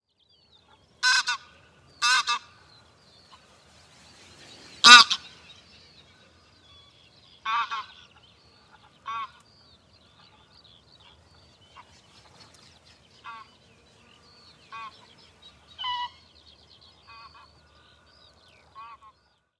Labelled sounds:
Greylag Goose (Anser anser)
- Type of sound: call
- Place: Djäkneböle, Umeå, Västerbottens län, Sweden
- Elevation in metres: 40
- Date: 2023-05-23 06:00